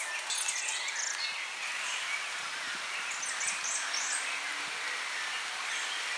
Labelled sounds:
Vaux's Swift (Chaetura vauxi)
- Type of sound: flight call
- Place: Planes de Renderos, San Salvador Department, El Salvador
- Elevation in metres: 900
- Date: 2018-05-07 16:40